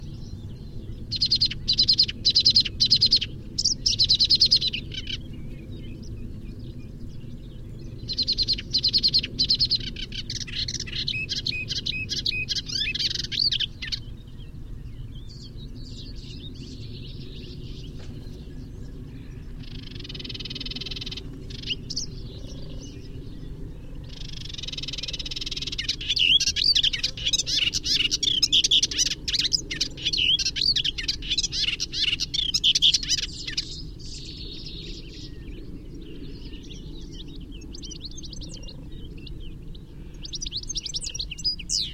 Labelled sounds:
Melodious Warbler (Hippolais polyglotta)
- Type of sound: song
- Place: Frossay, Loire-Atlantique, Pays de la Loire, France
- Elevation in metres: 0
- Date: 2017-06-04 09:30